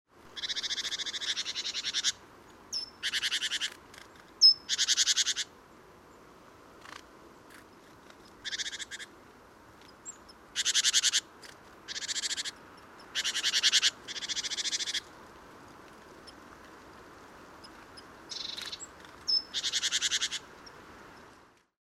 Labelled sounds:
Great Tit (Parus major)
- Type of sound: call
- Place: Kalmthoutse Heide, Antwerpen, Belgium
- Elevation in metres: 20
- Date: 2020-02-07 11:00